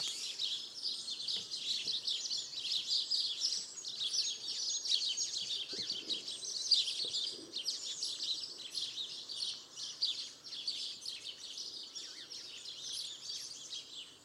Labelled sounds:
House Sparrow (Passer domesticus)
- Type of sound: call
- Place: Raizeux, Yvelines, Île-de-France, France
- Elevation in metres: 130
- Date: 2020-02-08 10:30